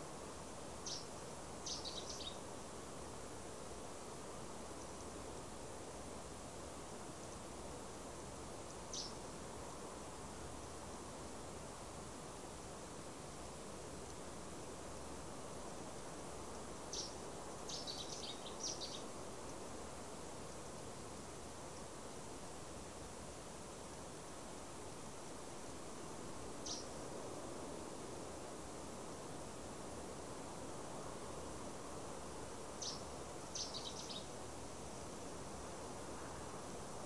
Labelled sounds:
Cetti's Warbler (Cettia cetti)
- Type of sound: song